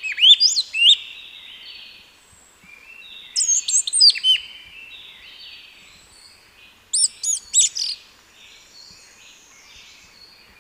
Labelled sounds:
Pale-eyed Thrush (Turdus leucops)
- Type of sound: song